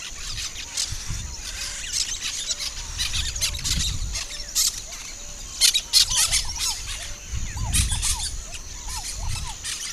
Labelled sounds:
Brown-throated Parakeet (Eupsittula pertinax)
- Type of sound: flight call
- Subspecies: lehmanni
- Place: Hato Corozal, Casanare, Colombia
- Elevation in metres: 200
- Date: 2014-06-28 06:07